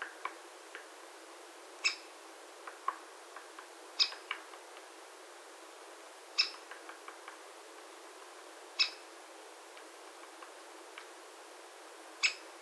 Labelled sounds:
Great Spotted Woodpecker (Dendrocopos major)